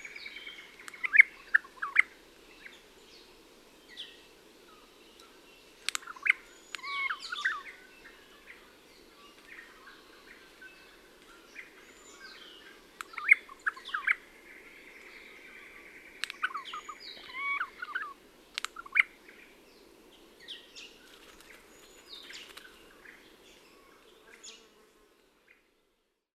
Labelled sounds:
Regent Honeyeater (Anthochaera phrygia)